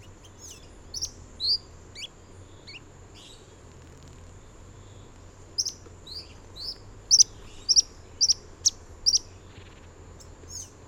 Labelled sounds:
Scaly-breasted Hummingbird (Phaeochroa cuvierii)
- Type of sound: song